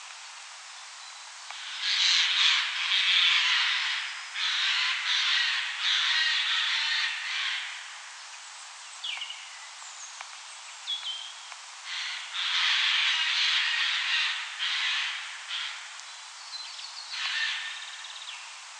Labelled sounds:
Eurasian Jay (Garrulus glandarius)
- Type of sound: call
- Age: adult
- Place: Béruges, Vienne, Nouvelle-Aquitaine, France
- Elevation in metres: 140
- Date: 2020-03-13 11:10